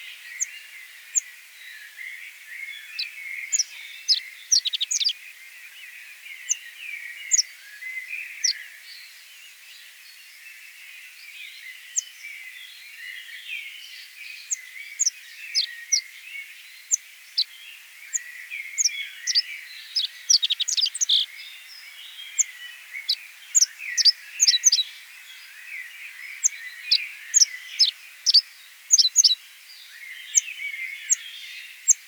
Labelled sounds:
Rock Bunting (Emberiza cia)
- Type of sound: call, song
- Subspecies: par
- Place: Ananuri bridge, Mtskheta-Mtianeti, Georgia
- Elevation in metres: 900
- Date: 2019-06-02 04:30
- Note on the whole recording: bird singing in early morning